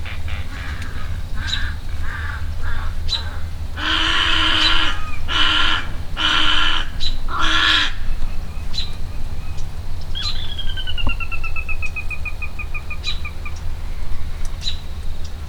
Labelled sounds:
Sora (Porzana carolina)
- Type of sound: call